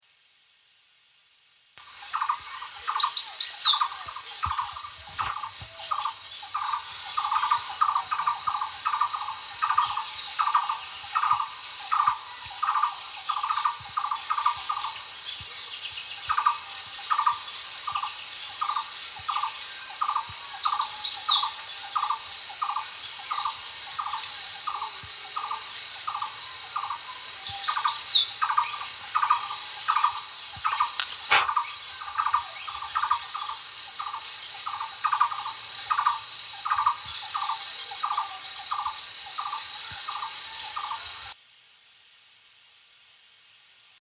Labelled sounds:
Yellow-vented Warbler (Phylloscopus cantator)
- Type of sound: song
- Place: India